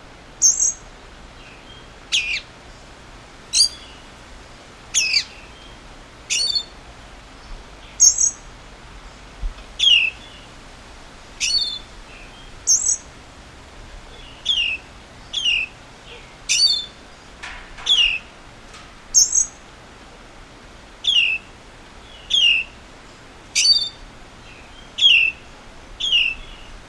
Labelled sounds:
Red-legged Thrush (Turdus plumbeus)
- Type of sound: song